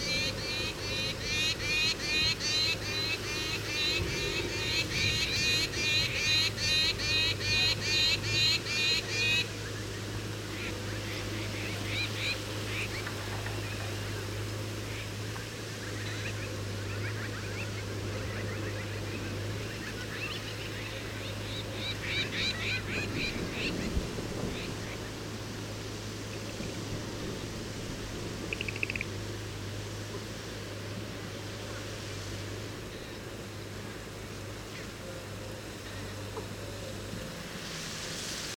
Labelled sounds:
Lesser Florican (Sypheotides indicus)